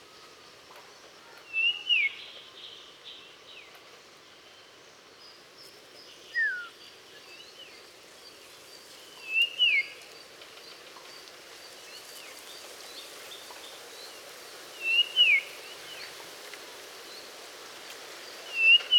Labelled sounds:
Common Iora (Aegithina tiphia)
- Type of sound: song